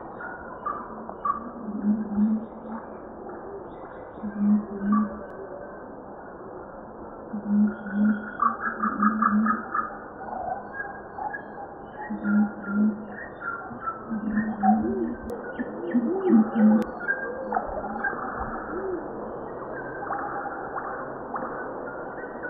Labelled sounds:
Dark-backed Imperial Pigeon (Ducula lacernulata)
- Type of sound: song